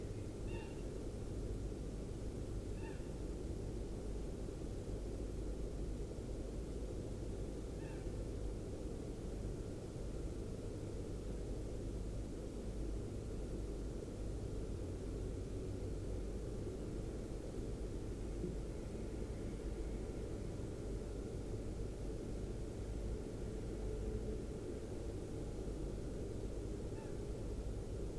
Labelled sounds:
Eurasian Coot (Fulica atra)
- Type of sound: nocturnal flight call
- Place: Avignon, Vaucluse, Provence-Alpes-Côte d'Azur, France
- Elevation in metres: 20
- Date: 2020-04-09 22:32